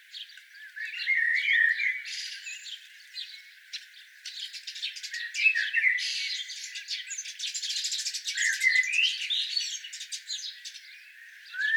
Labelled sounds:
Common Blackbird (Turdus merula)
- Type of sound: song